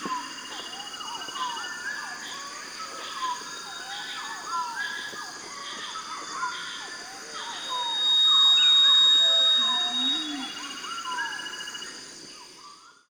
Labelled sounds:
Glossy-mantled Manucode (Manucodia ater)
- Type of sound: song